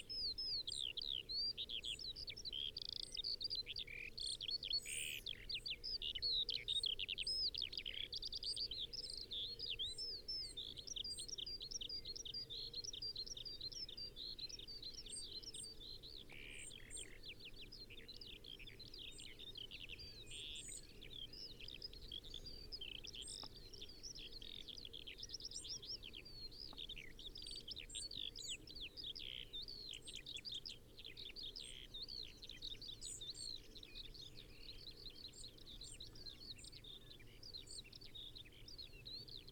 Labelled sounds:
Eurasian Skylark (Alauda arvensis)
- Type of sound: song